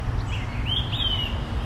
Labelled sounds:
Olive-sided Flycatcher (Contopus cooperi)
- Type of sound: song
- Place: Sadler's Pond - Essex, Ontario, Canada
- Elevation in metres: 190
- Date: 2019-05-25 06:32